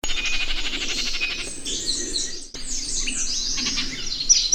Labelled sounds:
Baltimore Oriole (Icterus galbula)
- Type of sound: call
- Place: 3 km south of Fishing Lake, SK, Canada
- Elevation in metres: 3
- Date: 2013-05-28 06:31